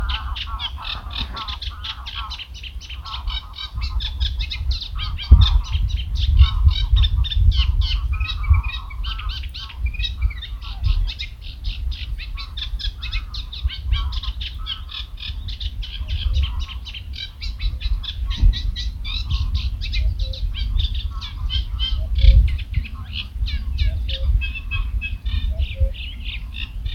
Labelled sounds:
Eurasian Reed Warbler (Acrocephalus scirpaceus)
- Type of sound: song
- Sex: male
- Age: adult
- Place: Oriovac, Općina Oriovac, Brod-Posavina County, Croatia
- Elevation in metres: 80
- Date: 2022-04-21 13:00
- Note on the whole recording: singing from reed bed